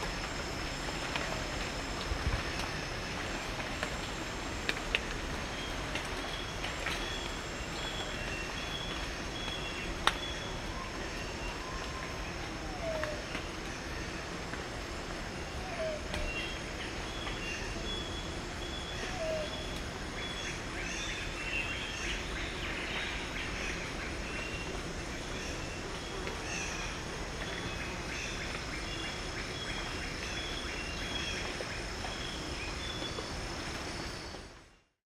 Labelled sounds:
Moluccan Goshawk (Accipiter henicogrammus)
- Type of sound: song